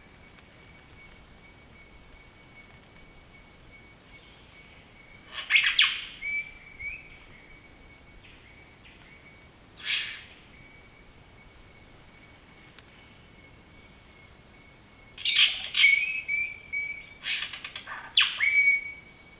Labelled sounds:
Tooth-billed Bowerbird (Scenopoeetes dentirostris)
- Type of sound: song